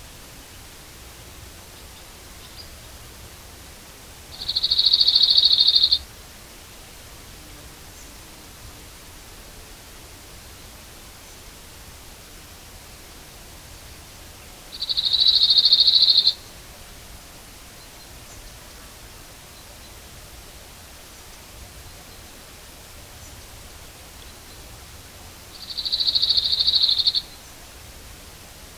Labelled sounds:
Cirl Bunting (Emberiza cirlus)
- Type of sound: song